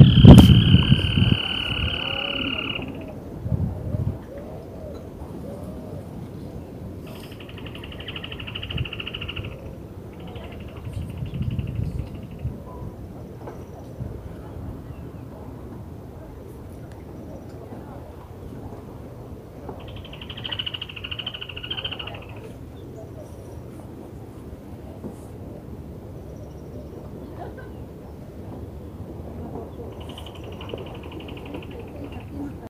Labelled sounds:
Red-and-white Crake (Laterallus leucopyrrhus)
- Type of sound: song